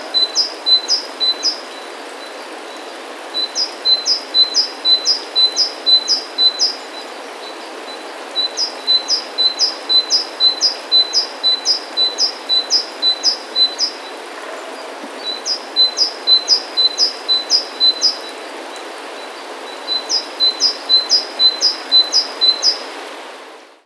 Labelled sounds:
Great Tit (Parus major)
- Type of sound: song